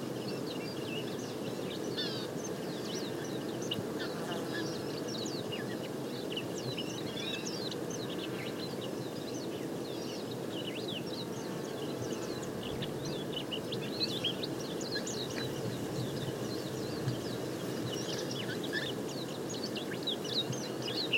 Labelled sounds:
Yellow-fronted Canary (Crithagra mozambica)
- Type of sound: song
- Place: Kaohe Game Management Area, Hawaii, United States
- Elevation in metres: 2100
- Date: 2023-01-06 12:30
- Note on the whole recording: Target is the complex song, which is mostly Yellow-fronted Canary, with some Warbling White-eye mixed in at times. Thanks to Lance Tanino for the IDs